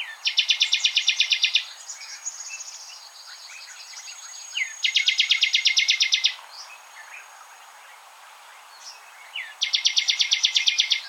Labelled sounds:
Rwenzori Hill Babbler (Sylvia atriceps)
- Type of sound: song